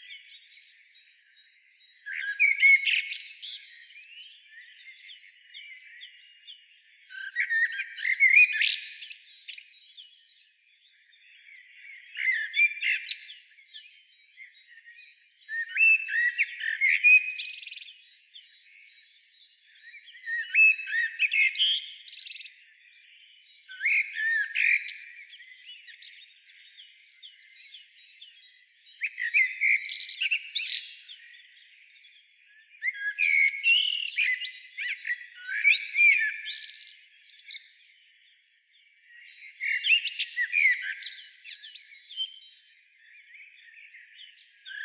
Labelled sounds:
Common Blackbird (Turdus merula)
- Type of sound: song